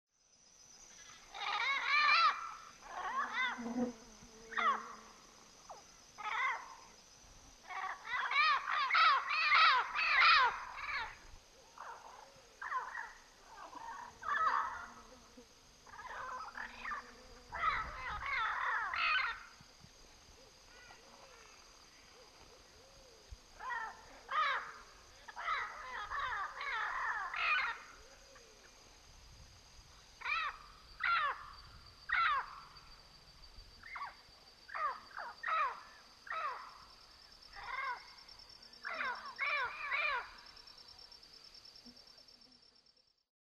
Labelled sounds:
Turquoise-fronted Amazon (Amazona aestiva)
- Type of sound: call
- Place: Lagunas del Cielo, Serrania de Acambuco, Tartagal, Salta, Argentina